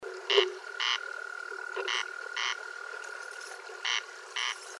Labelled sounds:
Corn Crake (Crex crex)
- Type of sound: song
- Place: Bavaria (near Murnau am Staffelsee), Oberbayern, Bayern, Germany
- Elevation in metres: 650
- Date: 2017-05-29 22:30